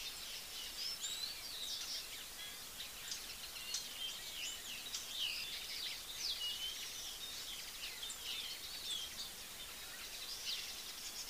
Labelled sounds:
Common Linnet (Linaria cannabina)